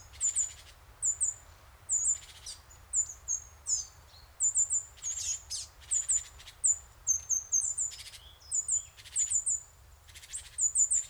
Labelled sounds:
Coal Tit (Periparus ater)